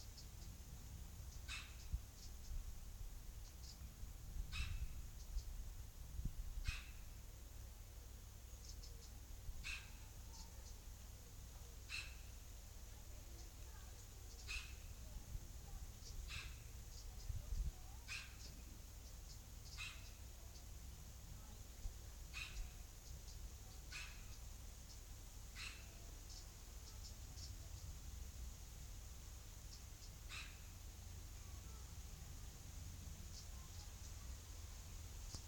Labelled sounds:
Eurasian Magpie (Pica pica)
- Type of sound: call
- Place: Arrondissement Mechelen (near Bornem), Antwerpen, Vlaams Gewest, Belgium
- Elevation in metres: 10
- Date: 2022-07-14 16:00